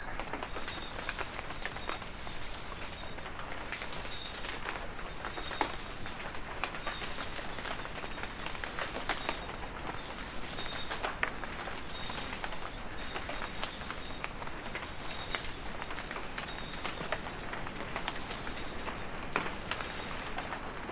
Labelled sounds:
Scissor-tailed Hummingbird (Hylonympha macrocerca)
- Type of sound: song
- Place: Paria peninsula hills, Sucre, Venezuela
- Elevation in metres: 600
- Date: 1993-11-15
- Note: ID certainty 100%. (Archiv. tape 32 side A track 6 seq. A)